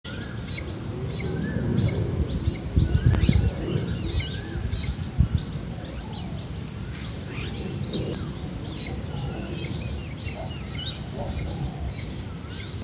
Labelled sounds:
Little Cormorant (Microcarbo niger)
- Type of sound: call
- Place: Tambon Bang Rak Noi, Amphoe Mueang Nonthaburi, Chang Wat Nonthaburi, Thailand
- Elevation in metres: 10
- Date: 2017-12-31 8:30
- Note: Calling for 5 minutes